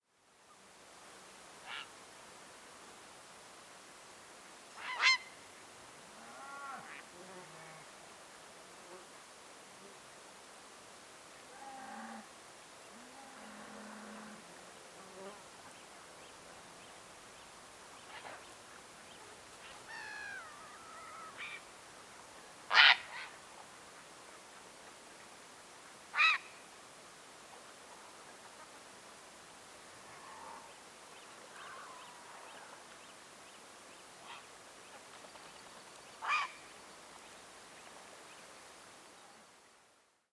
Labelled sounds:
Grey Heron (Ardea cinerea)
- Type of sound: flight call
- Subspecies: cinerea
- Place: Koguva, Muhu, Saare maakond, Estonia
- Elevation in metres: 0
- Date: 2020-08-17 20:00
- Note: HPF, no noise reduction